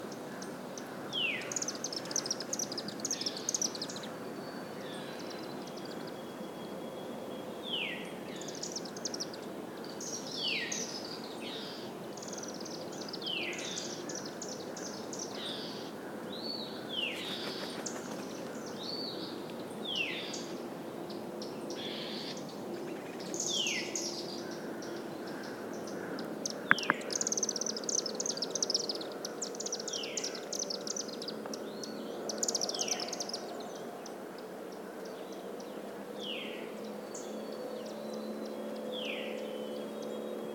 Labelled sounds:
Chimney Swift (Chaetura pelagica)
- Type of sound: song
- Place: Kennebec Road, Hampden, Penobscot County, Maine, United States
- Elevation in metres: 60
- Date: 2019-07-02 9:17
- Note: Recorded at an elevation of roughly 30 meters. Equipment: Sony PCM-M10 and Sennheiser ME67. Edits: trimmed and normalized to -3 dB